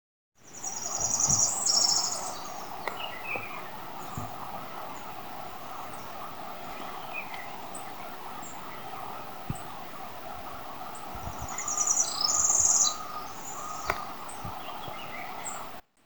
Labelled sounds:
Tropical Parula (Setophaga pitiayumi)
- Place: Bosque nublado de Roble, Huancavelica, Peru
- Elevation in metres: 2600
- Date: 2022-07-19 11:34
- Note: Uso de software Oceanaudio para aumentar los decibelios y reducir el ruido